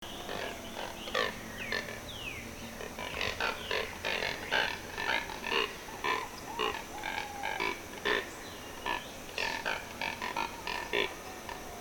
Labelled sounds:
Neotropic Cormorant (Nannopterum brasilianum)
- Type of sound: call
- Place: Laguna Tabacal, Colombia
- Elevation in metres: 1350
- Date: 2010-01-21 10:00
- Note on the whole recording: not actually seen calling but only bird seen in the vicinity